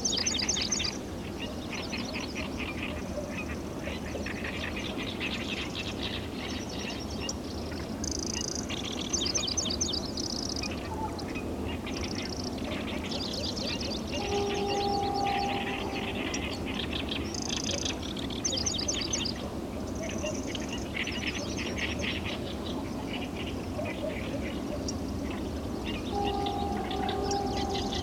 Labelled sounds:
Pallas's Grasshopper Warbler (Helopsaltes certhiola)
- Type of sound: song